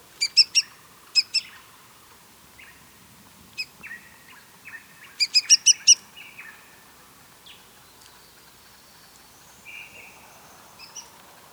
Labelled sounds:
Black-headed Honeyeater (Melithreptus affinis)
- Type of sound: call